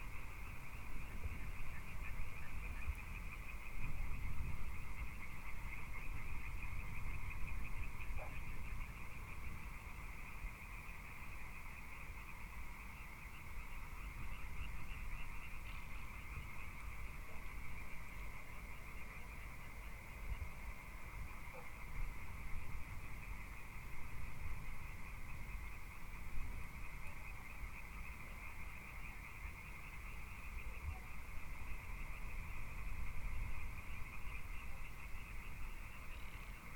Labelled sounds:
Baillon's Crake (Zapornia pusilla)
- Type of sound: song